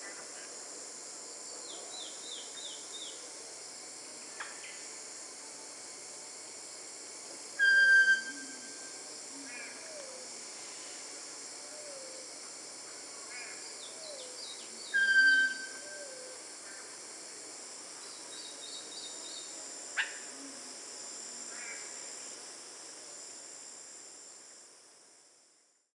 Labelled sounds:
Eclectus Parrot (Eclectus roratus)
- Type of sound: call